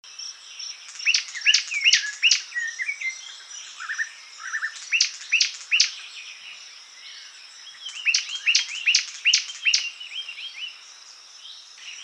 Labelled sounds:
Green-backed Camaroptera (Camaroptera brachyura)
- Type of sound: song
- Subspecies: brachyura
- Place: Ebb & Flo area, Wilderness National Park, South Cape DC, Western Cape, South Africa
- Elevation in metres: 20
- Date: 2019-11-15 17:26